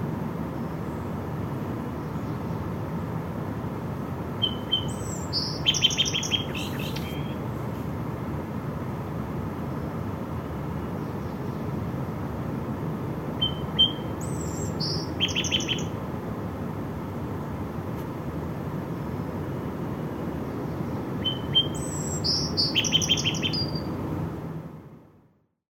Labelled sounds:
Song Sparrow (Melospiza melodia)
- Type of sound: song